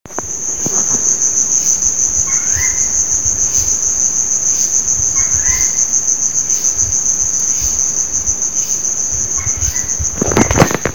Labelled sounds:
Ruddy Foliage-gleaner (Clibanornis rubiginosus)
- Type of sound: song
- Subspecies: fumosus
- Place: Provincia de Puntarenas, Costa Rica
- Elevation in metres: 1500
- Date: 2017-12-29 07:00